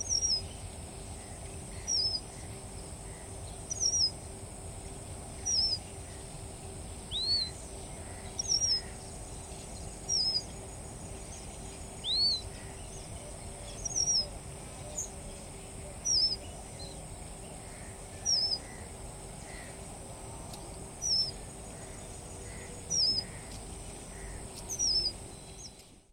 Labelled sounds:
Red Avadavat (Amandava amandava)
- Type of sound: call